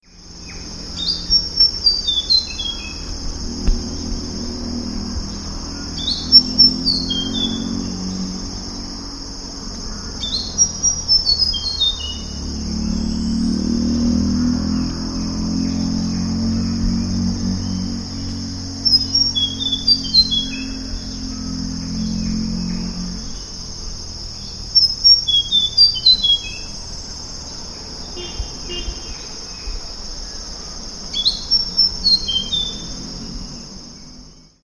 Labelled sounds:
Arafura Fantail (Rhipidura dryas)
- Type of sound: song
- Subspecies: sumbensis
- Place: Km 70, Lewa-Waikabubak Hwy, Sumba, Indonesia
- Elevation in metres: 500
- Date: 2016-04-23 08:00